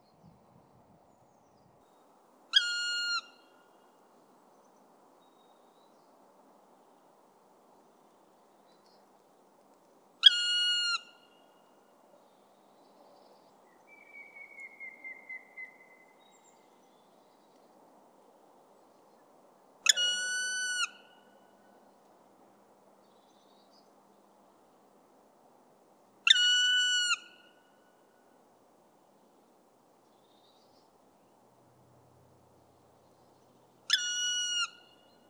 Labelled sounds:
Black Woodpecker (Dryocopus martius)